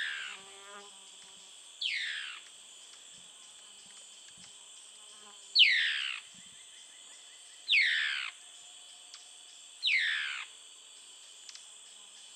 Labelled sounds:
Rufous-throated Antbird (Gymnopithys rufigula)
- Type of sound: call